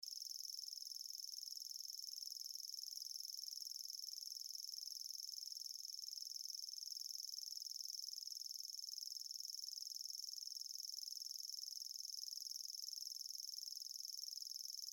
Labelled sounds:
Common Grasshopper Warbler (Locustella naevia)
- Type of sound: song
- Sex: male
- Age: adult
- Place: Wrocław Voivodeship (near Wrocław), Wrocław, Dolnośląskie, Poland
- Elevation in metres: 120
- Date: 2021-05-01 21:00
- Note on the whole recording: Noise and amphibian voices up to 3000 Hz have been removed